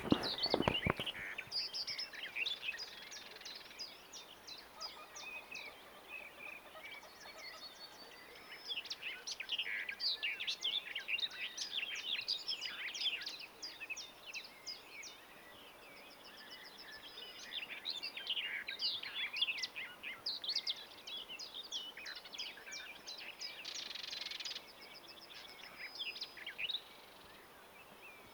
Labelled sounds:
Barred Warbler (Curruca nisoria)
- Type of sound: alarm call, song
- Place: Gmina Trzebinia, Chrzanów County, Lesser Poland Voivodeship, Poland
- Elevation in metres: 420
- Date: 2022-04-27 08:30